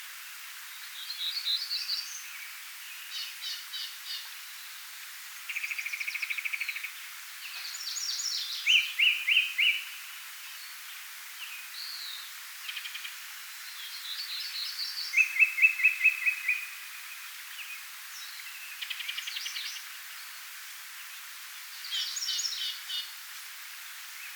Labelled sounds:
Yellow-breasted Chat (Icteria virens)
- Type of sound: song
- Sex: male
- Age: adult
- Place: Bake Oven Creek, Maupin, Wasco County, Oregon, United States
- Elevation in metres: 280
- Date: 2020-06-11 14:46